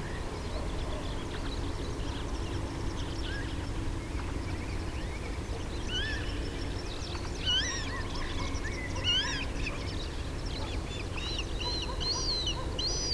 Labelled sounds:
Western Marsh Harrier (Circus aeruginosus)